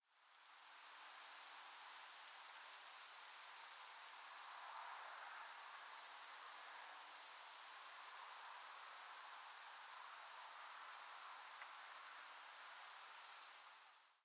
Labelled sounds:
Song Thrush (Turdus philomelos)
- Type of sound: nocturnal flight call
- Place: Tartu, Tartu City, Tartu maakond, Estonia
- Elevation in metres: 60
- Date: 2021-09-14 23:30